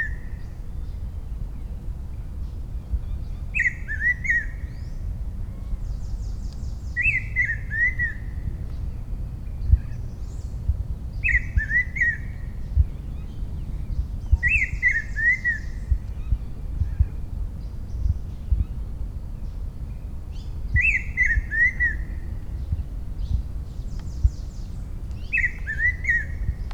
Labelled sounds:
Black-throated Grosbeak (Saltator fuliginosus)
- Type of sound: song